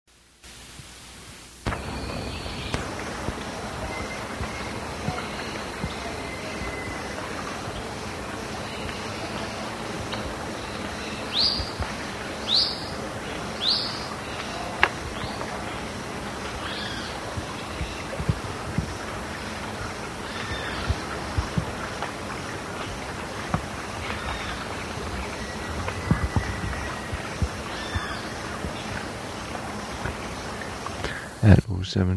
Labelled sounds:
Yellow-olive Flatbill (Tolmomyias sulphurescens)
- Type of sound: song
- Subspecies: pallescens
- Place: Heath River Wildlife Center, Rio Heath, La Paz, Bolivia
- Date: 2005-06-02 7:40
- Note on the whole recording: edge of forest clearing, very long recording in many parts